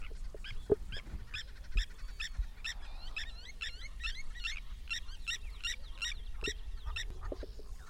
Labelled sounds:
Blacksmith Lapwing (Vanellus armatus)
- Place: Wild Fig Farm, Wild Fig Country Estate, South Africa
- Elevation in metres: 900
- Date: 2018-12-31 10:00